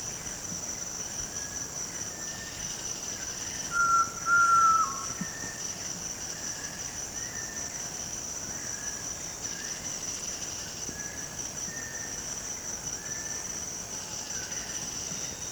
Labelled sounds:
Ochre-striped Antpitta (Grallaria dignissima)
- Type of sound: song